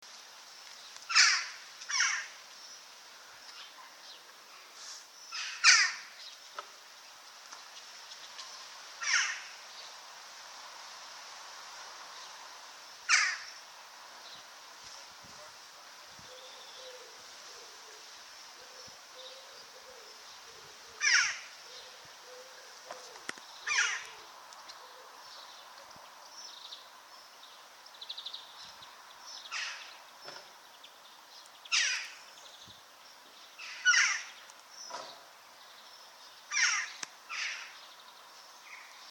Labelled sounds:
Western Jackdaw (Coloeus monedula)
- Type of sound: call, flight call
- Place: Sandown, Isle of Wight, England, United Kingdom
- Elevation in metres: 20
- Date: 2014-07-07 09:08